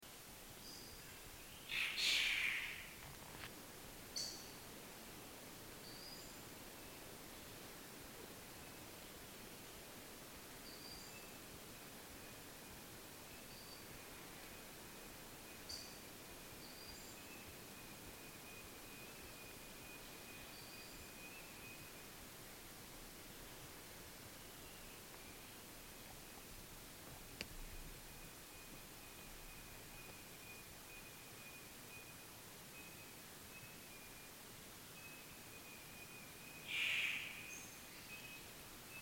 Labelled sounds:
Victoria's Riflebird (Ptiloris victoriae)
- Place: Mt Lewis, Atherton Tableland, Qld, Australia
- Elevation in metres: 1000
- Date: 2021-04-08 10:00
- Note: Two calls from rainforest beside a clearing. It sounds like it might be a Victoria's Riflebird but Spotted Catbirds are also in the area